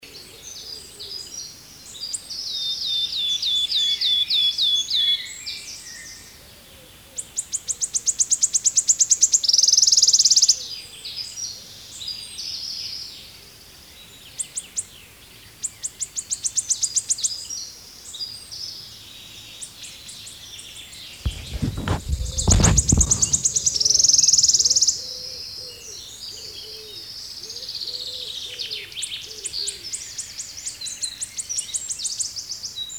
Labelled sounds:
Wood Warbler (Phylloscopus sibilatrix)
- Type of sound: song
- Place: Hallands Väderö, Sweden
- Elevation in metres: 5
- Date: 2018-05-15 08:00